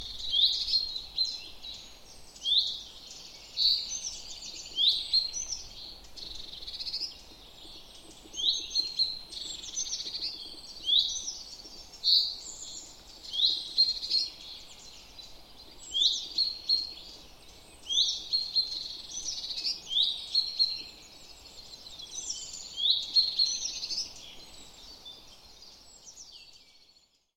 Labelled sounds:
Common Chaffinch (Fringilla coelebs)
- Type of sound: call
- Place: Quinçay, Vienne, Nouvelle-Aquitaine, France
- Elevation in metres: 120
- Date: 2020-04-17 07:30
- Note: Mixed forest (mainly oaks)